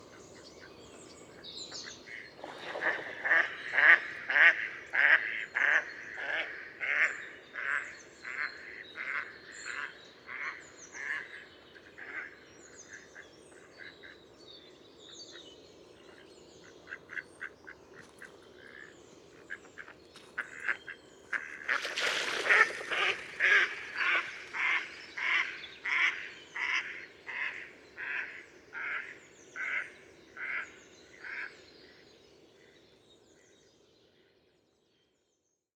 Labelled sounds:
Mallard (Anas platyrhynchos)
- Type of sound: call
- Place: Le Val-Larrey, Côte-d'Or, Bourgogne-Franche-Comté, France
- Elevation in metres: 300
- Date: 2022-02-28 09:39